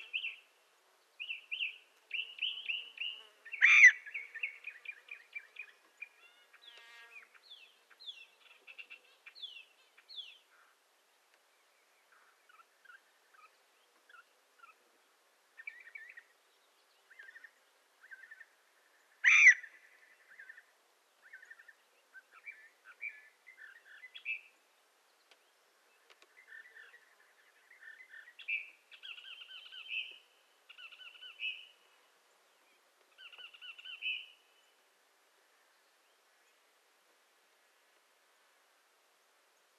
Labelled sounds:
Scaled Quail (Callipepla squamata)